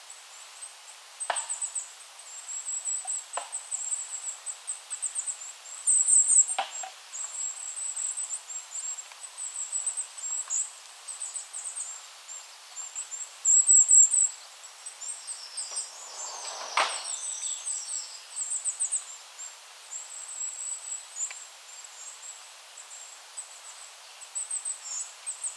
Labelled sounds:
Goldcrest (Regulus regulus)
- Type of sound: alarm call, call, song
- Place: Eastern Region, Iceland
- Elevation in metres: 130
- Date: 2018-08-05 06:00